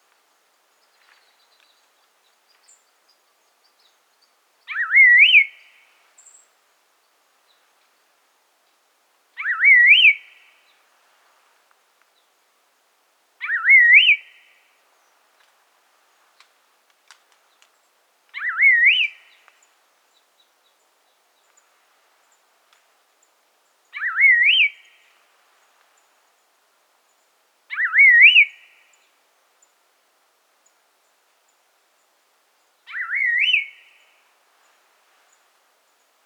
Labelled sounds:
Assam Laughingthrush (Trochalopteron chrysopterum)
- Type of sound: song